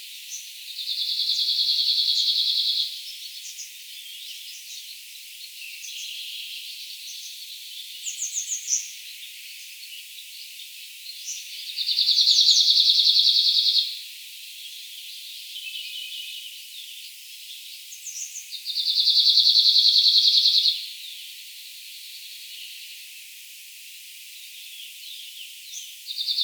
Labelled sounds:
Arctic Warbler (Phylloscopus borealis)
- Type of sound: song